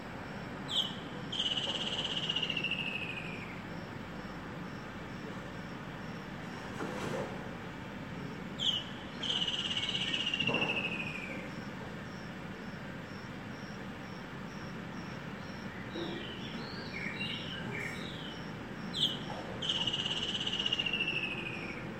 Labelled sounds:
Woodland Kingfisher (Halcyon senegalensis)
- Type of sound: song
- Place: Kisumu, Kisumu County, Kenya
- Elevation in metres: 1100
- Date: 2017-07-14 06:18
- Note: The bird was in a small swampy lot with a number of trees